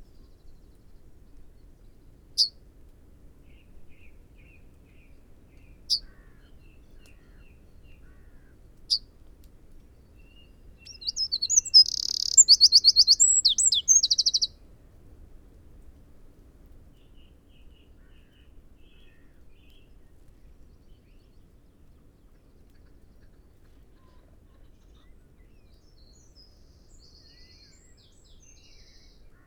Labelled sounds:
Yellowhammer (Emberiza citrinella)
- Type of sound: call